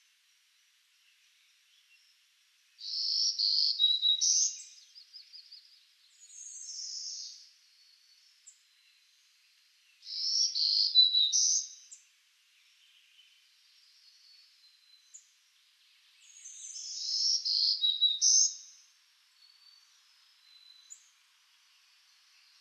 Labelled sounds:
Black-throated Green Warbler (Setophaga virens)
- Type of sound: song